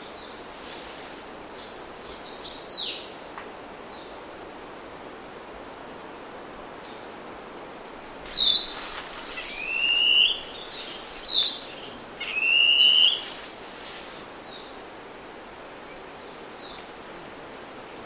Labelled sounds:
Black-bibbed Monarch (Symposiachrus mundus)
- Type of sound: call